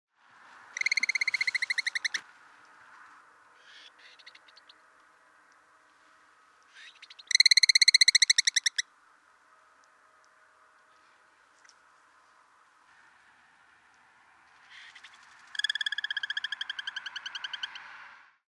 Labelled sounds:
Henderson's Ground Jay (Podoces hendersoni)
- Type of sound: call
- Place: Semi-desert west of Golmud, Qinghai, China
- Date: 2019-07-18 07:30